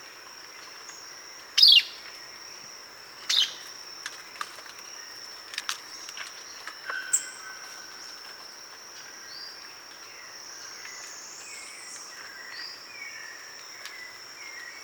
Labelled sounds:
Black-capped Foliage-gleaner (Philydor atricapillus)
- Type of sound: call